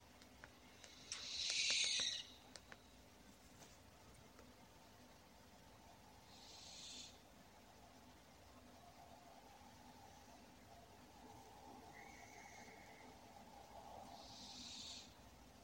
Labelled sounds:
Western Barn Owl (Tyto alba)
- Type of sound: call
- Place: Kupina, Općina Oprisavci, Brodsko-posavska županija, Croatia
- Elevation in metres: 80
- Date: 2020-10-25 00:00
- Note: 2 birds calling and hunting